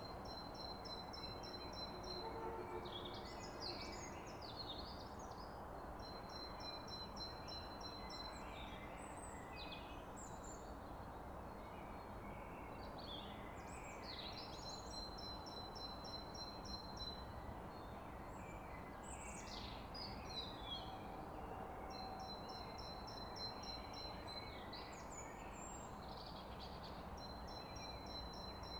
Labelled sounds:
Great Tit (Parus major)
- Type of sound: song